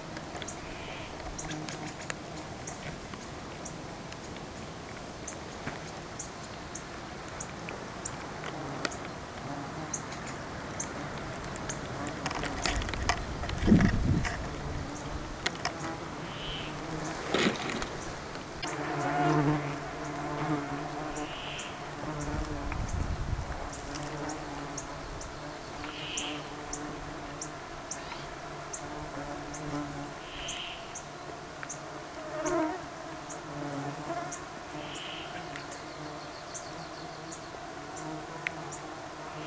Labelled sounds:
Little Bunting (Emberiza pusilla)
- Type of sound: alarm call